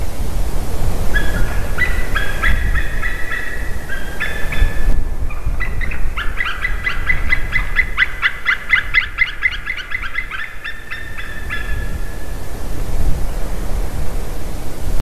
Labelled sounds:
White-tailed Eagle (Haliaeetus albicilla)
- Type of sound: duet, song
- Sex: female, male
- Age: adult
- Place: Vecpils pagasts, Durbe Municipality, Latvia
- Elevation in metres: 70
- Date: 2021-02-16 08:18
- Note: The eagle couple sing a territorial song together near their nest. The female's voice has lower pitch than the male's. (The female is a mezzo soprano or even alto while the male is a tenor.) Recording is made with a video camera placed at the nest of a white-tailed sea eagle at the altitude of about 25 m above ground. Recording is not modified in any way. The microphone is placed under the nest. Habitat is a mixed forest with broadleaved and coniferous trees with some wetland